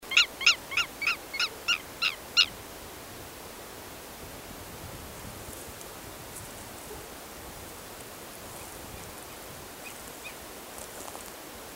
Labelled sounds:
Andean Lapwing (Vanellus resplendens)
- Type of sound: alarm call
- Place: Laguna de los Pozuelos, Jujuy, Argentina
- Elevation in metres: 3300
- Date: 2009-03-11 12:30
- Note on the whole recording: Agitated pair trying to drive us away from its downy young hiding next to the lake. Once we realized we shoved off